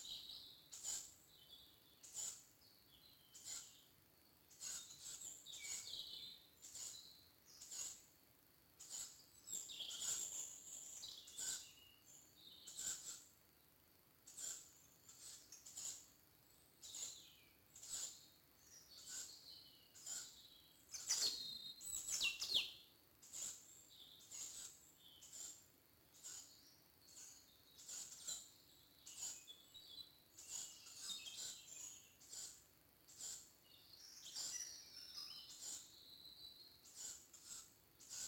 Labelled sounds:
Tawny Owl (Strix aluco)